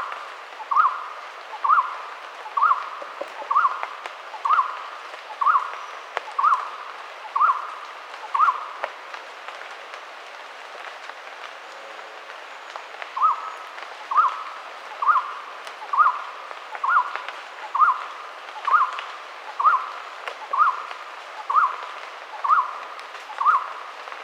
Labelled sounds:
Golden-throated Barbet (Psilopogon franklinii)
- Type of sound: song